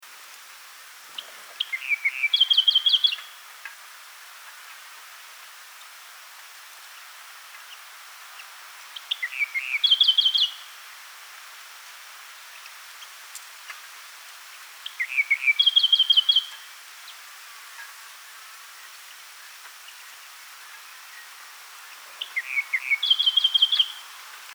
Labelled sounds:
African Yellow Warbler (Iduna natalensis)
- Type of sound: call
- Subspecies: major
- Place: Malawi, Nyika NP, Acacia stand, Northern Region
- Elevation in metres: 1900
- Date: 2015-11-30 12:01